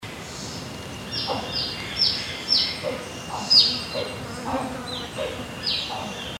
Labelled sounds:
Cockerell's Fantail (Rhipidura cockerelli)
- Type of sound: call
- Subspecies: lavellae
- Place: Ranongga, Western Province, Solomon Islands
- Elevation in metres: 150
- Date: 2006-12-15 07:30